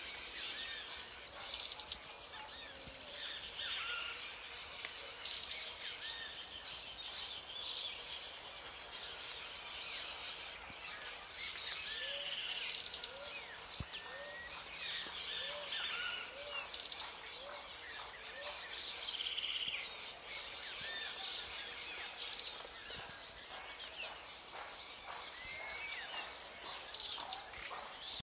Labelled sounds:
White-crested Tyrannulet (Serpophaga subcristata)
- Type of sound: call